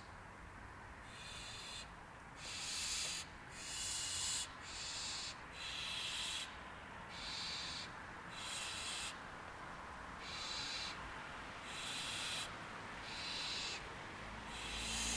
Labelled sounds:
Western Barn Owl (Tyto alba)